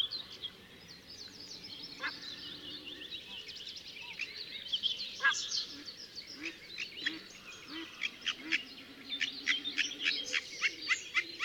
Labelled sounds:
Eurasian Reed Warbler (Acrocephalus scirpaceus)
- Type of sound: Song